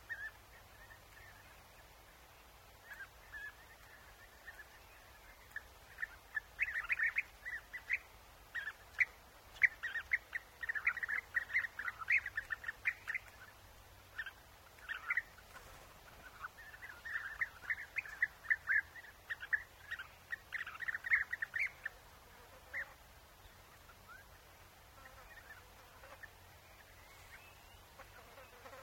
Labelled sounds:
European Bee-eater (Merops apiaster)